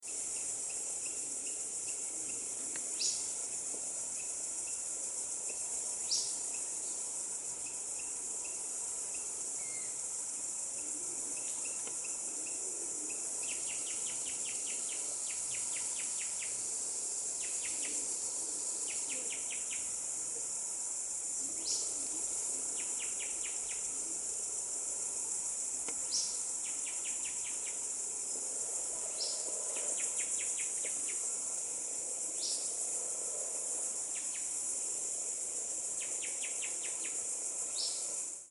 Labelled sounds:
Rufous-margined Antwren (Herpsilochmus rufimarginatus)
- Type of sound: call
- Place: Misiones: Macuco Trail, PN Cataratas del Iguazú, Argentina
- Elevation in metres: 200
- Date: 2019-02-11 13:21